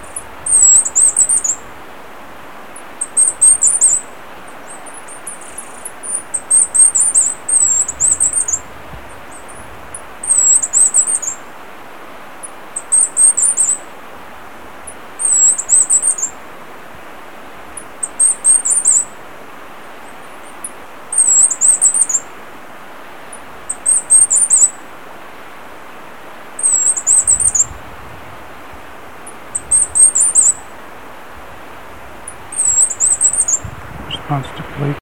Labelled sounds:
Chestnut-capped Brushfinch (Arremon brunneinucha)
- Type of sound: song